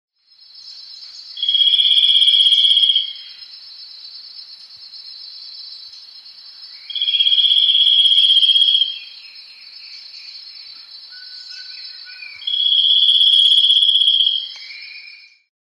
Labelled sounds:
Trilling Gnatwren (Ramphocaenus melanurus)
- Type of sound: song
- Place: El Pauji road, Bolivar, Venezuela
- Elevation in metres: 750
- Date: 2002-07-31 07:00
- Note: ID certainty 100%. (Archiv. tape 156 side B track 5 seq. A)